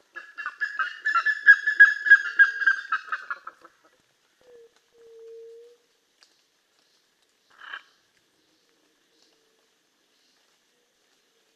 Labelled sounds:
Plumbeous Ibis (Theristicus caerulescens)